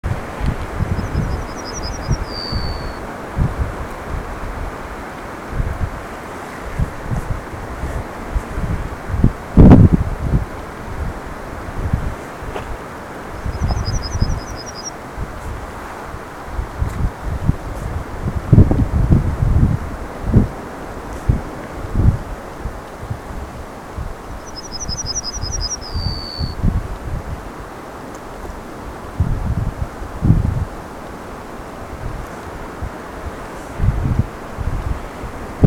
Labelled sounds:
Pine Bunting (Emberiza leucocephalos)
- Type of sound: song
- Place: Khonuu, Momskiy Natsional'nyy Ulus, Sakha Republic, Russian Federation
- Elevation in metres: 440
- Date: 2021-06-05 10:00